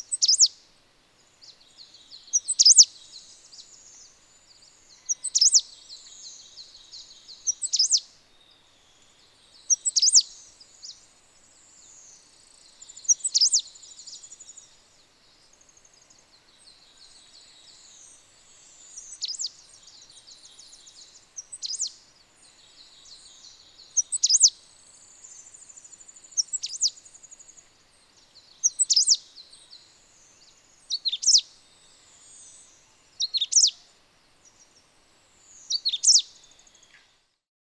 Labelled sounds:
Tytler's Leaf Warbler (Phylloscopus tytleri)
- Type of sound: song